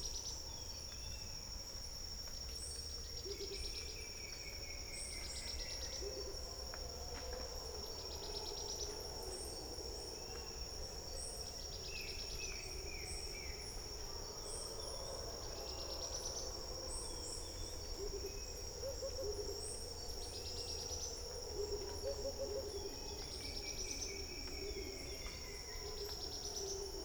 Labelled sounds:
Plain Xenops (Xenops minutus)
- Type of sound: song